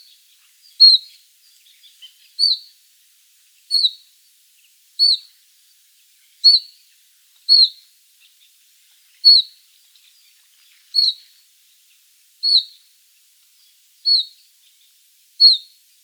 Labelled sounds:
Common Chiffchaff (Phylloscopus collybita)
- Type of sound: call